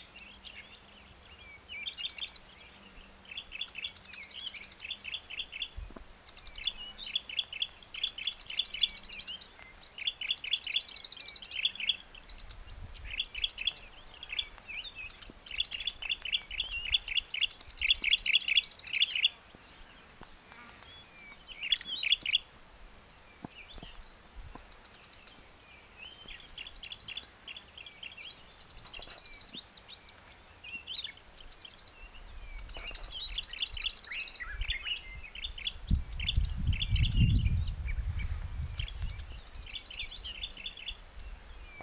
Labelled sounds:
Bar-throated Apalis (Apalis thoracica)
- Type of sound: call